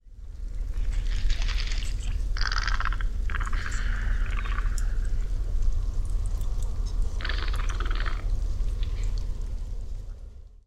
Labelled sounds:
Great Egret (Ardea alba)
- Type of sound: call, flight call
- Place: Embassament d'Utxesa-Secà, Segrià, Catalunya, Spain
- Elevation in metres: 150
- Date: 2019-12-06 14:00
- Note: Flushed by a cormorant